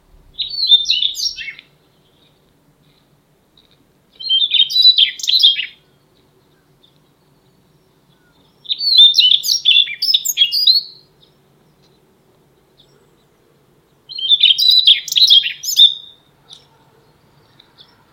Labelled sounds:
Siberian Rubythroat (Calliope calliope)
- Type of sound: song
- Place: Field Inn, Lake Furen, Nemuro, Hokkaido Prefecture, Japan
- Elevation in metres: 0
- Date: 2019-06-05 05:30
- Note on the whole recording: The male Siberian Rubythroat was very vocal, possibly due to the breeding season. The song is rich, strong, complex and varied. In addition some mimicry is possible. The sonogram shows the complexity of the songs, which can last 1.5-2 seconds or more. The bird can sing on a post and repeat a variety of songs 10-15 times a minute. A composite recording of songs can be heard here